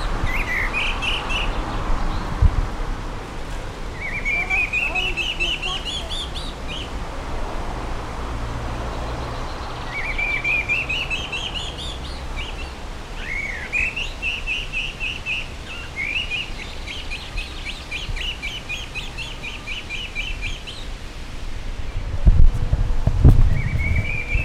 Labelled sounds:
Common Blackbird (Turdus merula)
- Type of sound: song